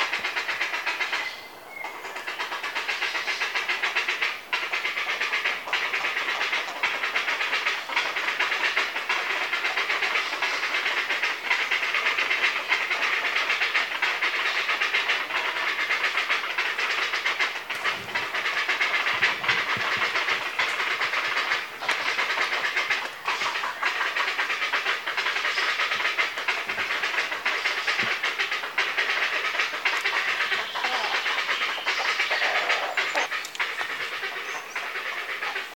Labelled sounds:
Grey Heron (Ardea cinerea)
- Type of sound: call